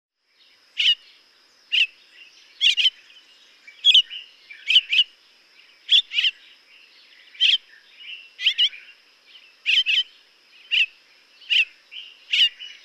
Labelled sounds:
Violet-backed Starling (Cinnyricinclus leucogaster)
- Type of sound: song
- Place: Kabompo gorge, North-Western province, Zambia
- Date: 2019-09-17 06:00